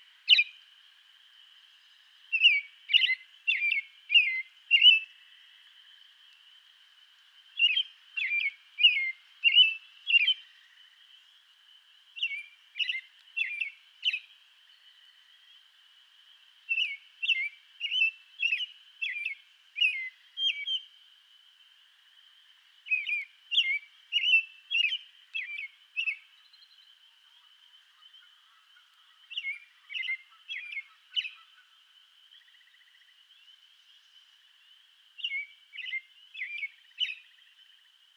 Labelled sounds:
American Robin (Turdus migratorius)
- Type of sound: call